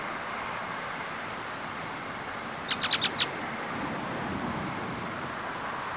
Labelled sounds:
Ring Ouzel (Turdus torquatus)
- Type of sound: nocturnal flight call
- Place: Marjal dels Moros (Sagunt), Valencia, Comunidad Valenciana, Spain
- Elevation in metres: 0
- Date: 2020-10-26 21:50
- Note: Near the coast